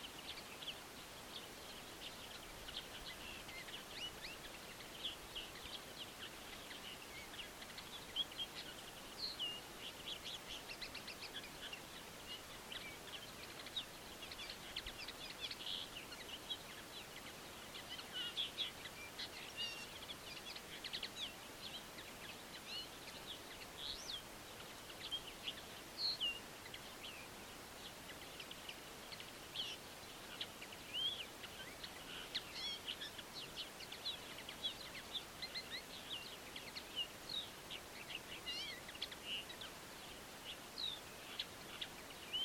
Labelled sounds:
Common Linnet (Linaria cannabina)